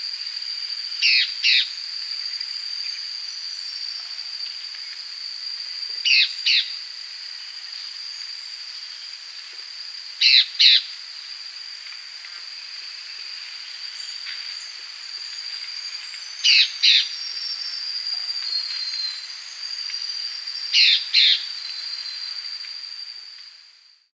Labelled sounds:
Bertoni's Antbird (Drymophila rubricollis)
- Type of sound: call